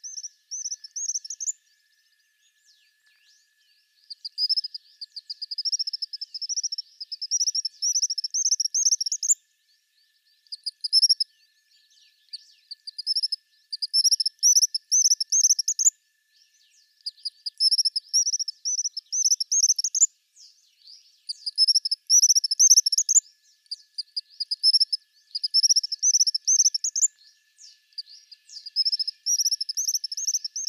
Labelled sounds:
Tropical Kingbird (Tyrannus melancholicus)
- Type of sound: dawn song